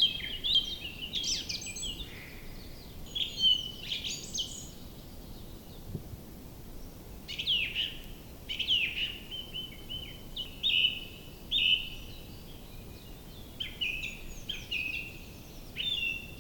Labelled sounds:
Song Thrush (Turdus philomelos)
- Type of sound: song